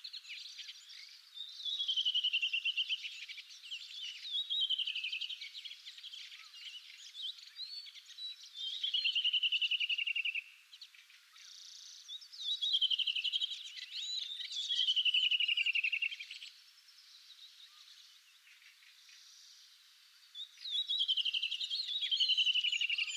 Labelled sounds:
Redwing (Turdus iliacus)
- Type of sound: song